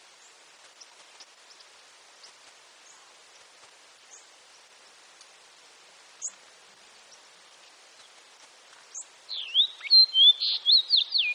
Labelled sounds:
Red Fox Sparrow (Passerella iliaca)